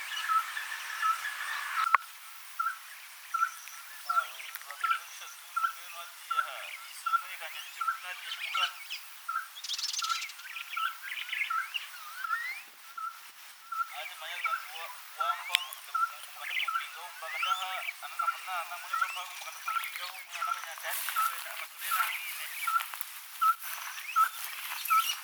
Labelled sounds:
Yellow-fronted Tinkerbird (Pogoniulus chrysoconus)
- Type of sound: call